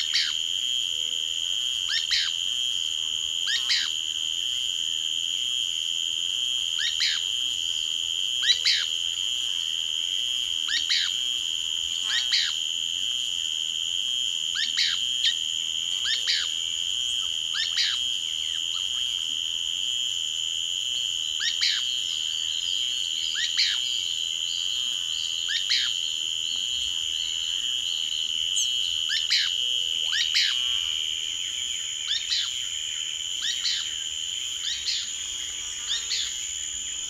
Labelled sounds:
Pale-breasted Spinetail (Synallaxis albescens)
- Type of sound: call